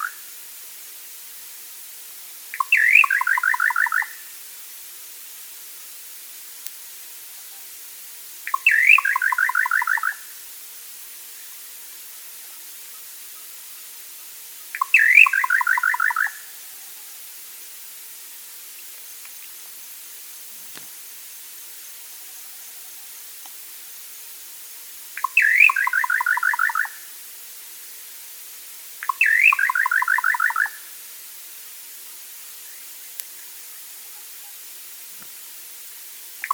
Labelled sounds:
Little Nightjar (Setopagis parvula)
- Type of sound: song